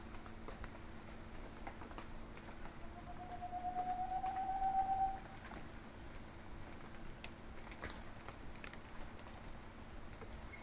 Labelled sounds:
Moustached Antpitta (Grallaria alleni)
- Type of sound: song
- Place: Reserva Las Grallarias, Mindo, Pichincha, Ecuador
- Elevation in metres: 1840
- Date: 2011-03-27 06:11
- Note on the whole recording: After playback. Distance to mic. 10m